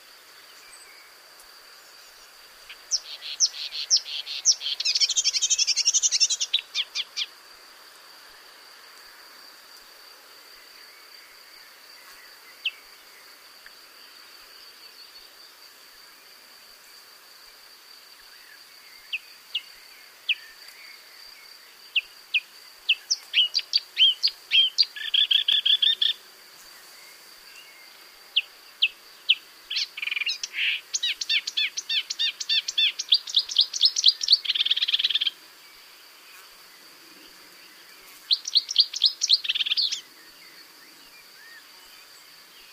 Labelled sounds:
Marsh Warbler (Acrocephalus palustris)
- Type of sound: song